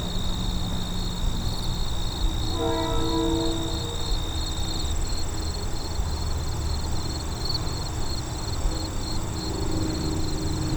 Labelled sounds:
Black-horned tree cricket (Oecanthus nigricornis)
- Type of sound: calling song